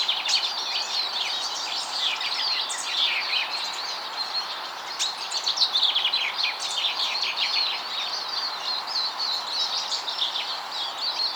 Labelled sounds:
Common Chaffinch (Fringilla coelebs)